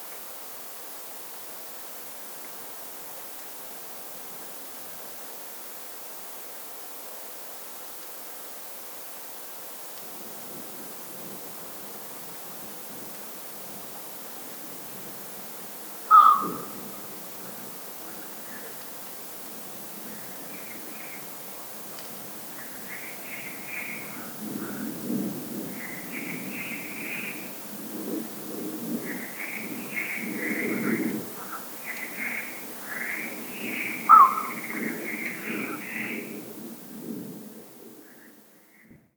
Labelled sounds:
Eurasian Bittern (Botaurus stellaris)